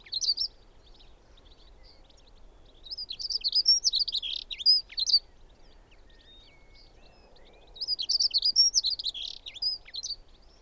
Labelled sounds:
Dunnock (Prunella modularis)
- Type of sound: song
- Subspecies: occidentalis
- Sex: male
- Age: adult
- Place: Ryedale District, (near West Lutton), North Yorkshire, England, United Kingdom
- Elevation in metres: 100
- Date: 2021-04-29 07:59